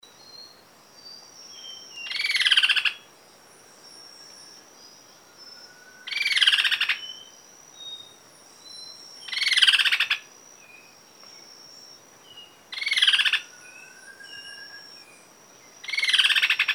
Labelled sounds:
Buff-throated Foliage-gleaner (Automolus ochrolaemus)
- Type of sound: song
- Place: Arenal Volcano NP (Peninsula sector), Alajuela, Costa Rica
- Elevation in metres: 600
- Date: 2019-02-02